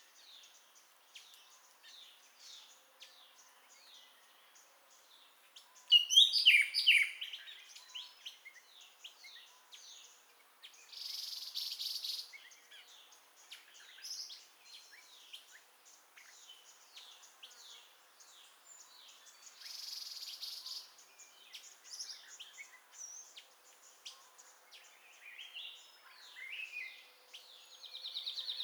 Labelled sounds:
Lesser Racket-tailed Drongo (Dicrurus remifer)
- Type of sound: song